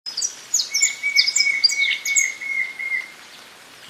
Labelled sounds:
White-shouldered Fire-eye (Pyriglena leucoptera)
- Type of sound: song
- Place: Vila residencial usina GPS Copel, Antonina, Paraná, Brazil
- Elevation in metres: 130
- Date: 2017-11-08 05:40